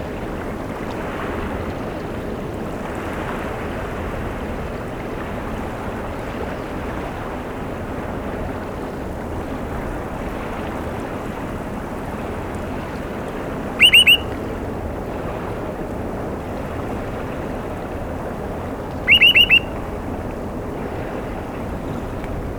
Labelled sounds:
Terek Sandpiper (Xenus cinereus)
- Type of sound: call